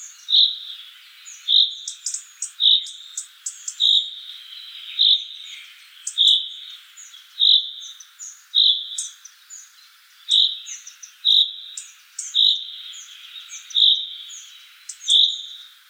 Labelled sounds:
Spotted Flycatcher (Muscicapa striata)